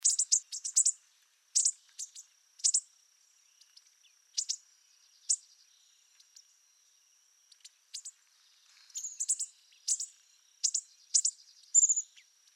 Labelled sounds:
American Bushtit (Psaltriparus minimus)
- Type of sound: call
- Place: Mesa El Campanero, Yécora, Sonora, Mexico
- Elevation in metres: 2100
- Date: 2018-07-30 06:00